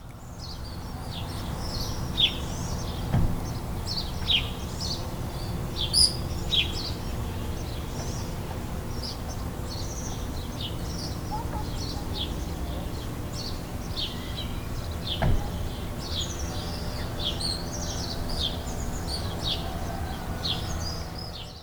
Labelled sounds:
House Sparrow (Passer domesticus)
- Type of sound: call
- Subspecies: domesticus
- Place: Farges, Ain, France
- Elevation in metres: 500
- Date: 2013-07-13 08:30